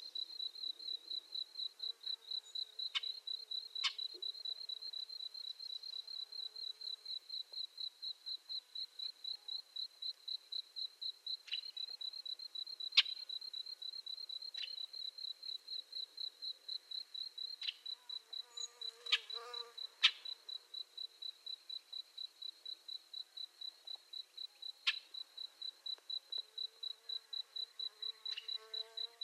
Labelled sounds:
Scott's Oriole (Icterus parisorum)